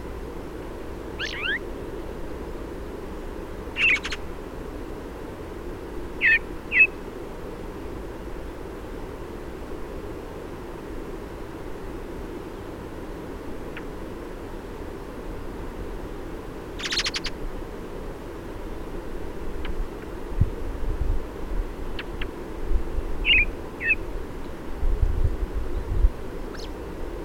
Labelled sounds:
Ring Ouzel (Turdus torquatus)
- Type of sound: subsong